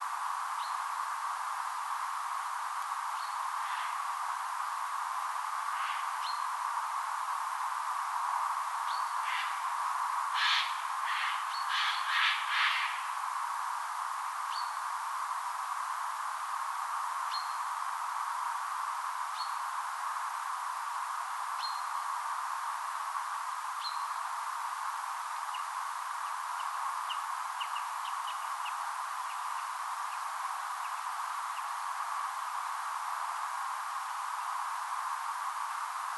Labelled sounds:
Common Chaffinch (Fringilla coelebs)
- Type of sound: call, flight call
- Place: Siebentischwald, Augsburg, Bavarian Swabia, Bavaria, Germany
- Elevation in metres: 500
- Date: 2014-09-23